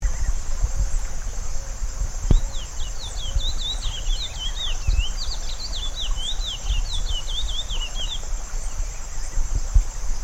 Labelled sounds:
Chestnut-bellied Seed Finch (Sporophila angolensis)
- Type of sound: song
- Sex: male
- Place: São Geraldo do Araguaia, Para, Brazil
- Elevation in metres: 140
- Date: 2009-04-26 09:00